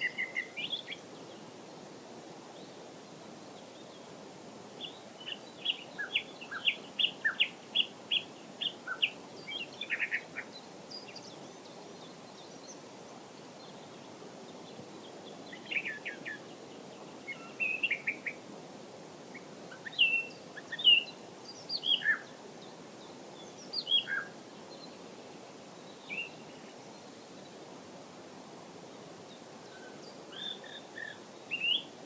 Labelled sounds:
Song Thrush (Turdus philomelos)
- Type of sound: song